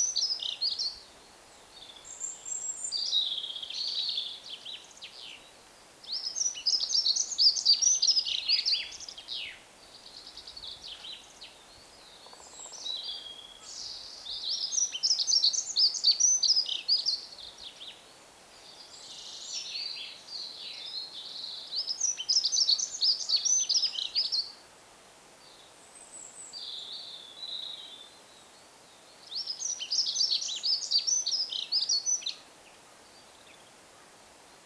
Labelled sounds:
Dunnock (Prunella modularis)
- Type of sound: song